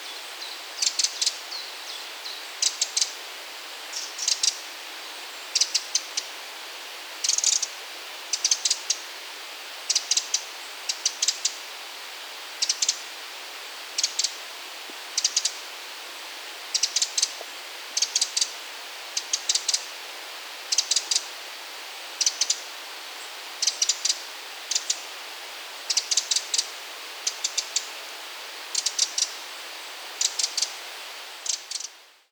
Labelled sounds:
Eurasian Wren (Troglodytes troglodytes)